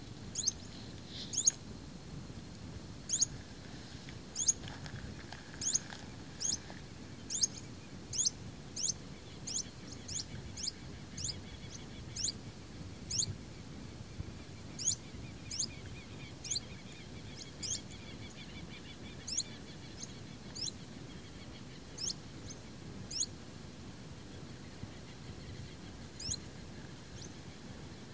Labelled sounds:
Sharp-billed Canastero (Asthenes pyrrholeuca)
- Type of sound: alarm call
- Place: Estancia La Salamandra (Bajos Submeridionales), Santa Fe, Argentina
- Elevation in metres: 60
- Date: 2005-07-09 08:00